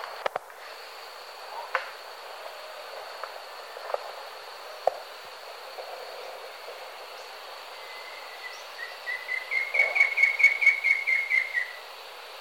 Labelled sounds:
Cocoa Woodcreeper (Xiphorhynchus susurrans)
- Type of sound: song